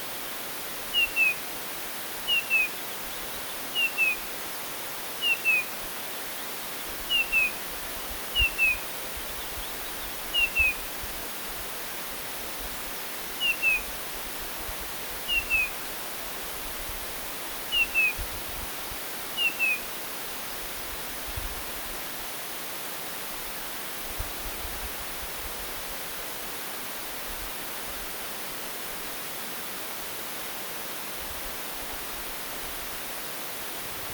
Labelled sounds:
Taiwan Bullfinch (Pyrrhula owstoni)
- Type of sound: call